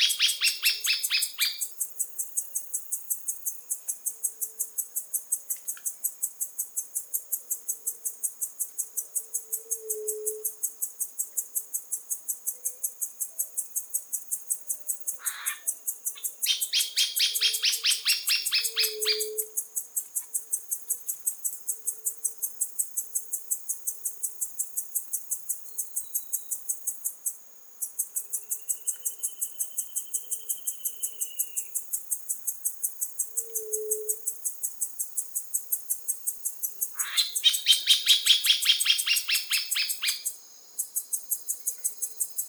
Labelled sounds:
Planalto Woodcreeper (Dendrocolaptes platyrostris)
- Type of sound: call